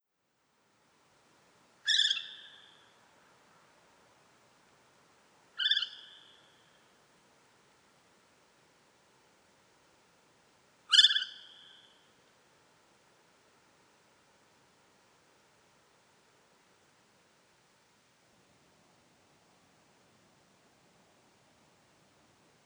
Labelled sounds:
Northern Hawk-Owl (Surnia ulula)
- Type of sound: alarm call
- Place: Umeå stad, Västerbottens län, Sweden
- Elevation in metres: 10
- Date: 2022-02-28 23:00